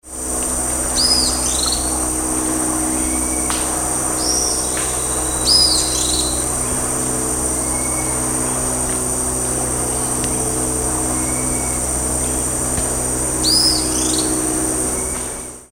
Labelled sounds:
Orange-eyed Flatbill (Tolmomyias traylori)
- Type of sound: call?
- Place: Ayzana, Upriver from Otorongo Lodge, Loreto, Peru
- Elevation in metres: 85
- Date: 2011-08-07 16:34